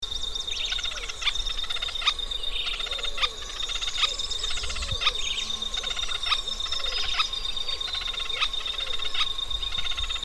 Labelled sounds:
Rufous-capped Spinetail (Synallaxis ruficapilla)
- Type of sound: song
- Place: Forestal Belga (Cruce Caballero), San Pedro, Misiones, Argentina
- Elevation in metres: 420
- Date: 2019-10-13 09:00
- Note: BLL520-06 "AVES ARGENTINAS/AOP Inventario Fauna"